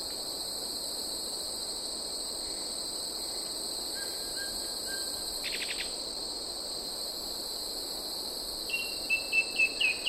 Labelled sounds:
Imeri Warbling Antbird (Hypocnemis flavescens)